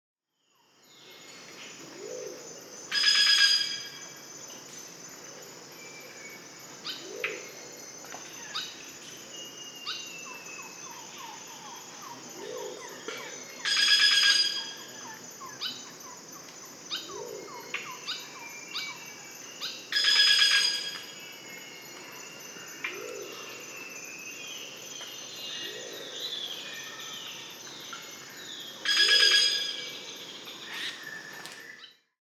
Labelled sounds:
Spangled Drongo (Dicrurus bracteatus)
- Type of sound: call
- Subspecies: carbonarius
- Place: near Marandan Weser, Batanta, Indonesia
- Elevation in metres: 30
- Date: 2019-08-24 08:00